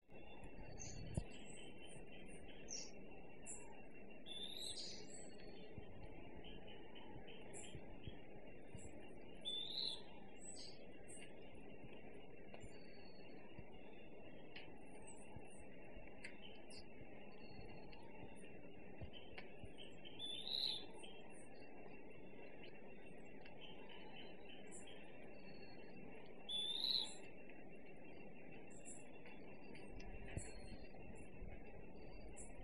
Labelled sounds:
Western Wood Pewee (Contopus sordidulus)
- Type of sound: call
- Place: Bosque Protector Palo Seco, Panama
- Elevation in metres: 1000
- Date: 2011-03-27 14:00